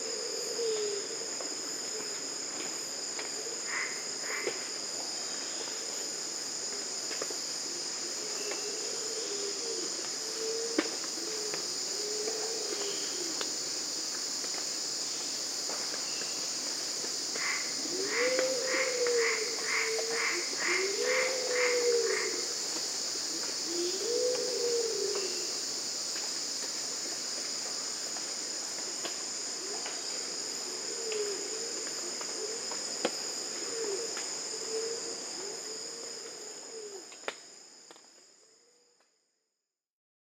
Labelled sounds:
Grey-headed Fruit Dove (Ptilinopus hyogastrus)
- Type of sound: song